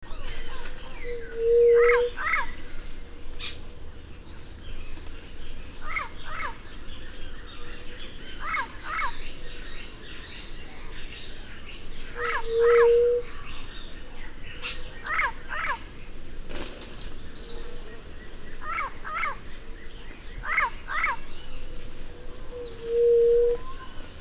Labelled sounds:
White-tipped Dove (Leptotila verreauxi)
- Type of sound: song
- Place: Munoz, Apure, Venezuela
- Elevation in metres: 80
- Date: 2009-02-26 07:30